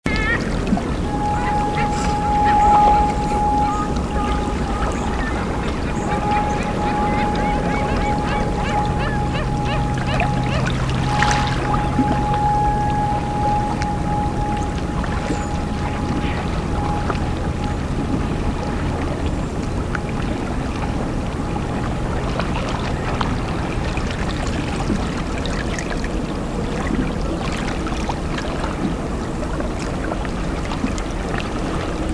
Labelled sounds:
Heermann's Gull (Larus heermanni)
- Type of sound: call
- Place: Rocky Point Bird Observatory, Metchosin, Vancouver Island, BC, Canada
- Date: 2012-09-03 06:37